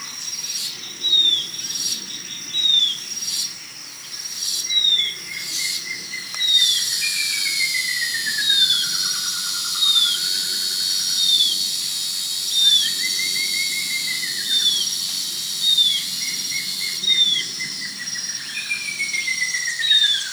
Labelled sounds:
Unicolored Antwren (Myrmotherula unicolor)
- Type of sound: song